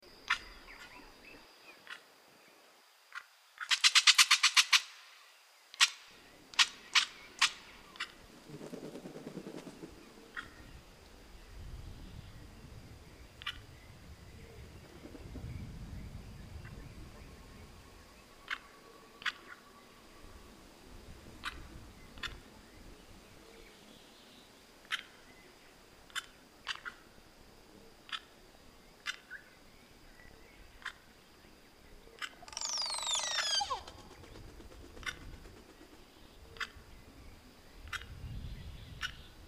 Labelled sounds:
Crested Oropendola (Psarocolius decumanus)
- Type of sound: call, song
- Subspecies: maculosus
- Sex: male
- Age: adult
- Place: Refugio Volcanes, Samaipata, Florida, Santa Cruz Department, Bolivia
- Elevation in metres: 1000
- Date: 2021-11-25 05:44
- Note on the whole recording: displays by a male turning upside down with wing rattles in tall tree with small colony; rattle and cluck calls from it and other birds as well